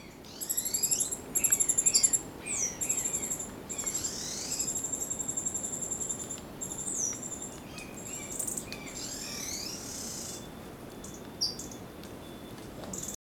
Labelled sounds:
Honduran Emerald (Amazilia luciae)
- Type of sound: alarm call
- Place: Atima, Honduras
- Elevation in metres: 550
- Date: 2012-07-25
- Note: Vocalización de un macho adulto atraído con en el canto de Glaucidium brasilianum. Al ver que se acercaron varias aves pequeñas, éste también lo hizo para averiguar con exactitud qué pasaba